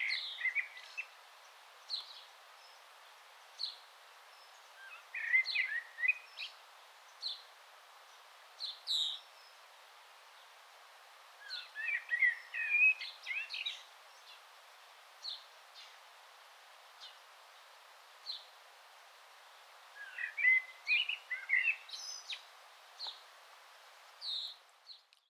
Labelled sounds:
Common Blackbird (Turdus merula)
- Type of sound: song